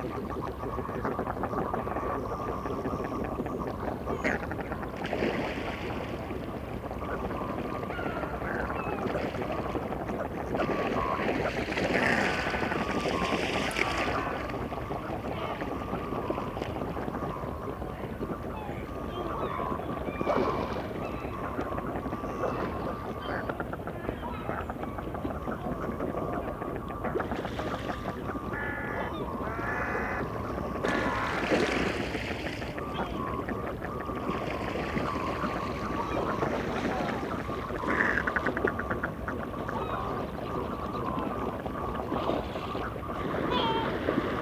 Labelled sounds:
Common Merganser (Mergus merganser)
- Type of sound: call